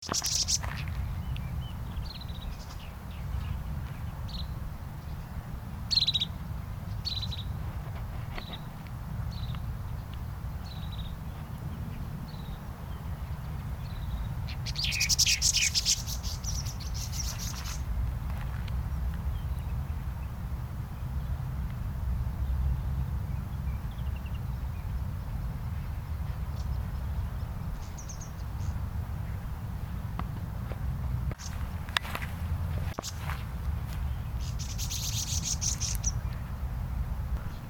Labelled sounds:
Karoo Scrub Robin (Cercotrichas coryphoeus)
- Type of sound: call
- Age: adult
- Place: Naval Hill, Bloemfontein, Free State, South Africa
- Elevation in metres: 1500
- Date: 2023-01-09 08:00